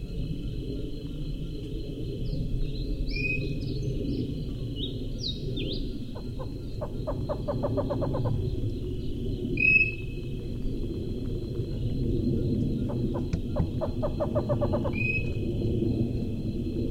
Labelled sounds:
Balsas Screech Owl (Megascops seductus)
- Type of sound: song